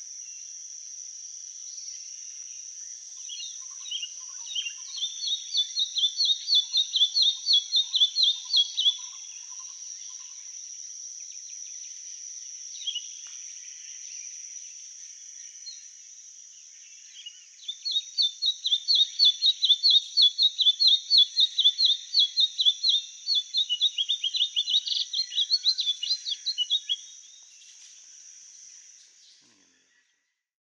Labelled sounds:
Olive-crowned Yellowthroat (Geothlypis semiflava)
- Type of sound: song